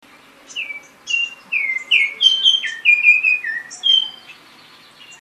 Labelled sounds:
Altamira Oriole (Icterus gularis)
- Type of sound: song
- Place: Santa Engracia, Tamaulipas, Mexico
- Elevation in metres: 245
- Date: 2005-12-20 09:00